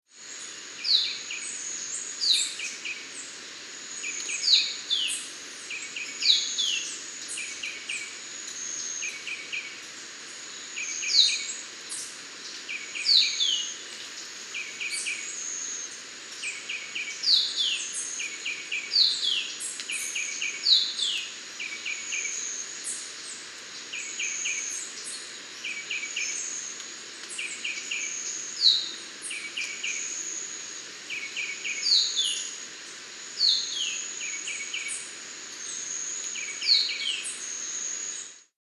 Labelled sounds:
White-throated Shrike-Tanager (Lanio leucothorax)
- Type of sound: song
- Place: Braulio Carrillo NP, Quebrada Gonzalez HQ, Las Palmas trail, Heredia, Costa Rica
- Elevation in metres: 500
- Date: 2010-03-15 10:25
- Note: (Background: Green Shrike Vireo)